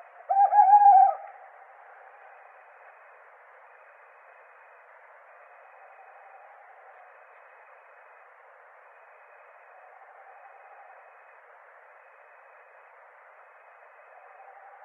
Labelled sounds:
Tawny Owl (Strix aluco)
- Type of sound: call